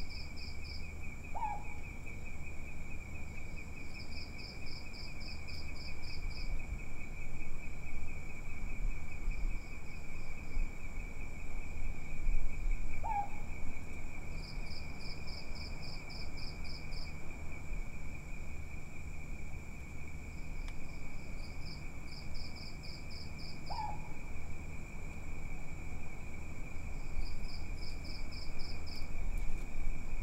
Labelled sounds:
Collared Scops Owl (Otus lettia)
- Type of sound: song